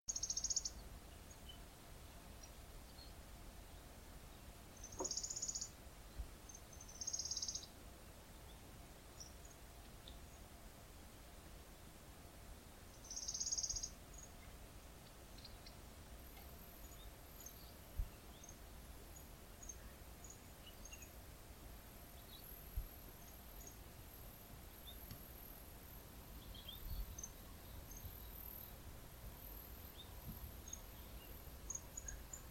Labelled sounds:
African Firefinch (Lagonosticta rubricata)
- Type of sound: song
- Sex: female
- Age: adult
- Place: Makana Local Municipality (near Grahamstown), Western District, Eastern Cape, South Africa
- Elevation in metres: 440
- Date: 2021-05-15 10:30
- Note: Female bird singing the soft, high-pitched trill that is not as deep as the male's trill in bushes near a cultivated land